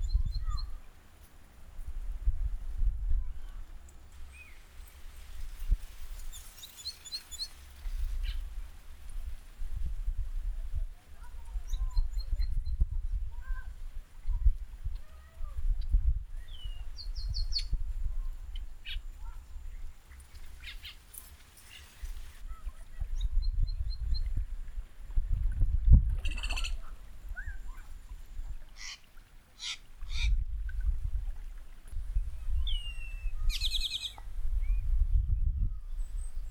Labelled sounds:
Carib Grackle (Quiscalus lugubris)